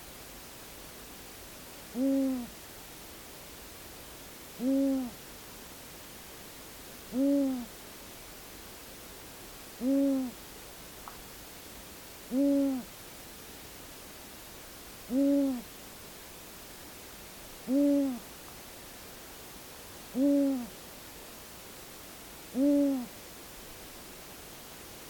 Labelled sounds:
Long-eared Owl (Asio otus)